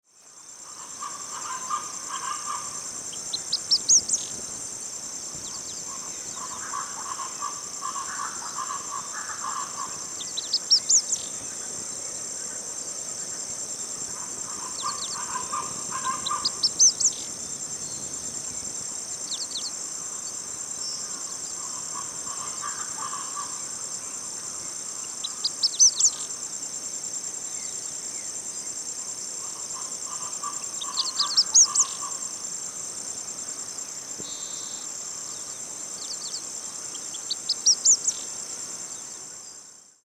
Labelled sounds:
Bearded Tachuri (Polystictus pectoralis)
- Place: Iracoubo, savane Trou Poissons, French Guiana
- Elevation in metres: 5
- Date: 2011-03-23
- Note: a very rare and endangered passerine in French Guiana